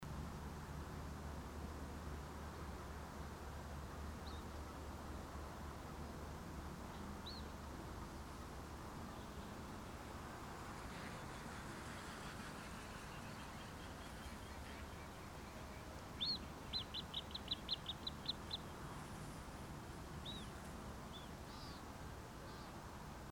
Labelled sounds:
Egyptian Goose (Alopochen aegyptiaca)
- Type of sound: begging call, call, flight call
- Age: juvenile
- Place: Milsbeek, Leemput, Netherlands
- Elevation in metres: 10
- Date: 2023-08-24 09:06